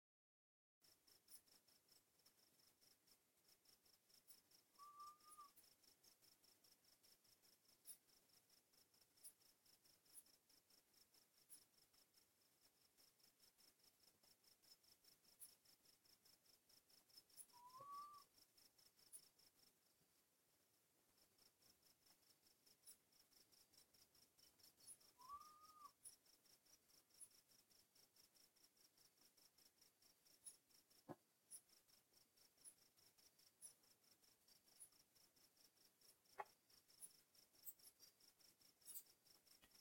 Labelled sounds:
Nicobar Scops Owl (Otus alius)
- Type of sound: call
- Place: Nicobar, Andaman and Nicobar Islands, India
- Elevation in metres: 30
- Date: 2015-11-25 17:20